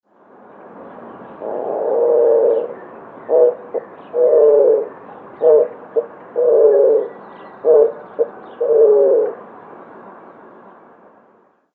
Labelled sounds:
Spot-winged Pigeon (Patagioenas maculosa)
- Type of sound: song
- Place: Saladillo-La Rinconada, Buenos Aires, Argentina
- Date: 2001-10-19